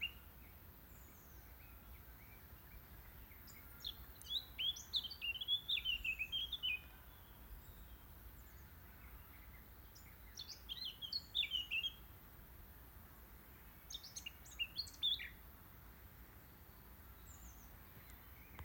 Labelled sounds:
Eurasian Blackcap (Sylvia atricapilla)